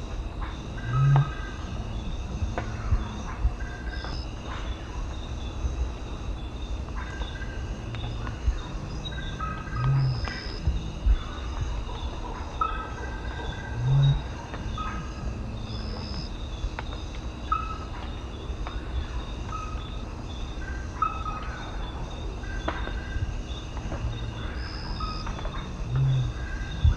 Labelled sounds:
Razor-billed Curassow (Mitu tuberosum)
- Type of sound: song